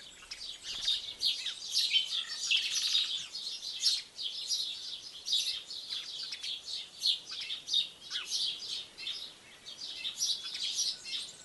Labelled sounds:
House Sparrow (Passer domesticus)